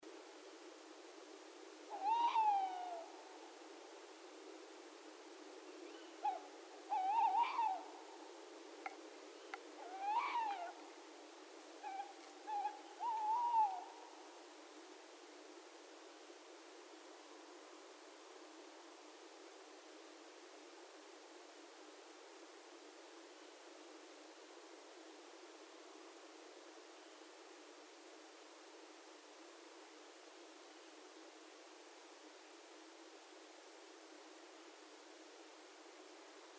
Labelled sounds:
Tawny Owl (Strix aluco)
- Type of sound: song
- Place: Haunstetter Wald, Schwaben, Bayern, Germany
- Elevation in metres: 500
- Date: 2017-04-24 21:00
- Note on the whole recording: Equipment: Olympus WS-822 digital recorder with Audio-technica ATR 6550 shotgun. Point 158